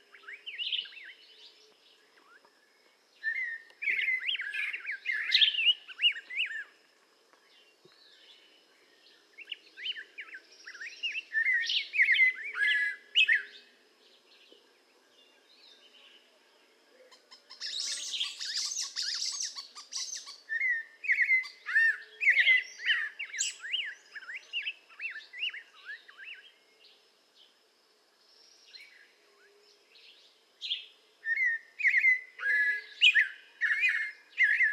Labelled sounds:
Rufous-backed Thrush (Turdus rufopalliatus)
- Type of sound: song